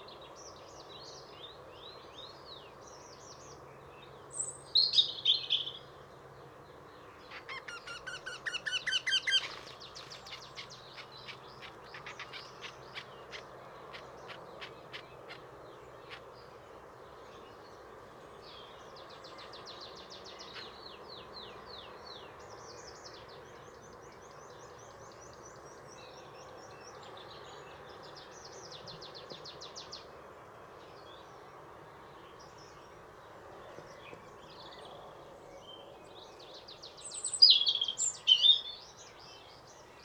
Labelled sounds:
Eurasian Wryneck (Jynx torquilla)